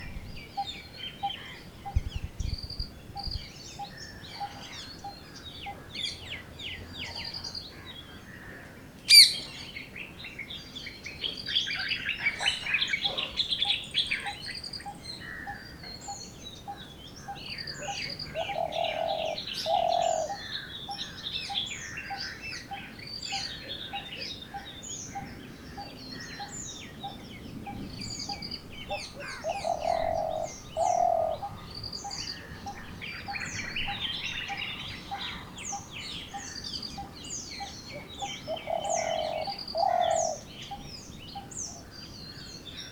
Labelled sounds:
Coppersmith Barbet (Psilopogon haemacephalus)
- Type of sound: call
- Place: IIT Madras, Chennai, Tamil Nadu, India
- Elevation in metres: 10
- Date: 2019-02-27 07:06